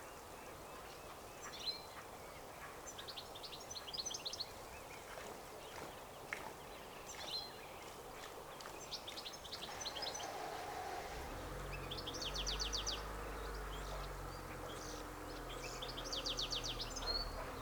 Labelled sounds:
European Goldfinch (Carduelis carduelis)